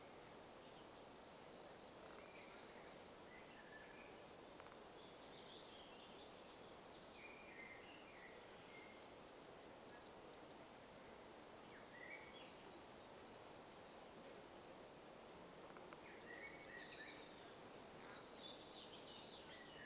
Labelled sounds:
Common Firecrest (Regulus ignicapilla)
- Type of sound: song
- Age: adult
- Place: Gmina Czernichów (near Wilkowice), Powiat bielski, Województwo Śląskie, Poland
- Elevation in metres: 900
- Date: 2023-04-23 09:50
- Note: Coniferous forest in low mountains. Very close to mountain hut. Bird singing from a spruce. No edit